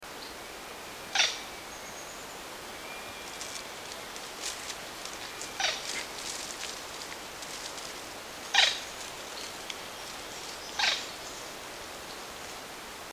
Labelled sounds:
Blue Coua (Coua caerulea)
- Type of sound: call
- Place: Ranomafana National Park, Madagascar
- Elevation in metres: 950
- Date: 1993-10-21
- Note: Previously published on AVoCet as AV10329. Certainty: 100%. ID determined by: not specifically indicated; recordist normally sees birds recorded and indicates if any question; matches AV cuts. GPS: Google Earth